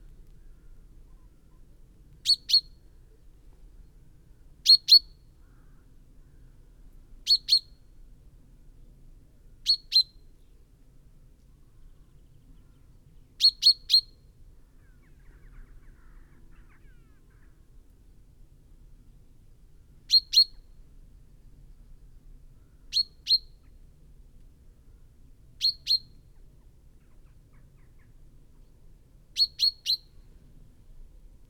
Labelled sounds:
Common Chaffinch (Fringilla coelebs)
- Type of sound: call
- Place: Ryedale District (near Helperthorpe), North Yorkshire, England, United Kingdom
- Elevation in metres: 80
- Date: 2014-03-11 06:52